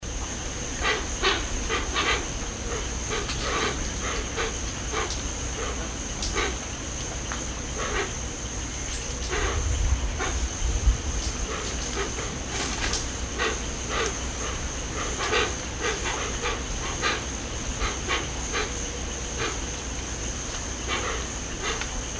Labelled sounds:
Hoatzin (Opisthocomus hoazin)
- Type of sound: call
- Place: Boa Vista. Ilha São José, Brazil
- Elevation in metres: 70
- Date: 2001-07-11 08:20
- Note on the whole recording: river island - several birds